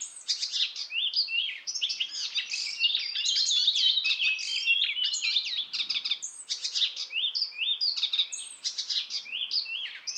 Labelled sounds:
Icterine Warbler (Hippolais icterina)
- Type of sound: song